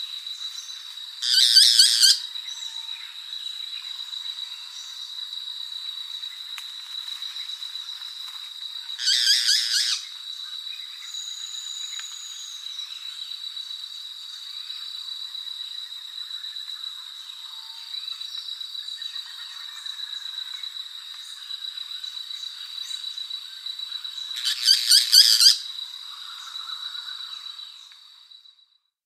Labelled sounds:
Boat-billed Flycatcher (Megarynchus pitangua)
- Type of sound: call
- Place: Reserva Ecológica de Guapi Açu (REGUA), RJ, Brazil
- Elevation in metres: 30
- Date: 2015-08-22 07:00